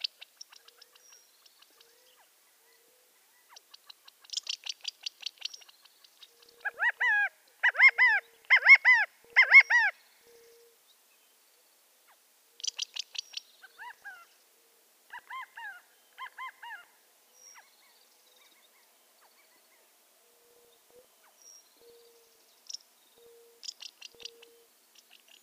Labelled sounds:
California Quail (Callipepla californica)